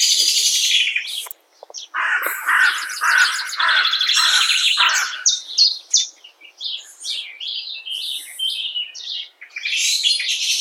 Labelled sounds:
Common Chiffchaff (Phylloscopus collybita)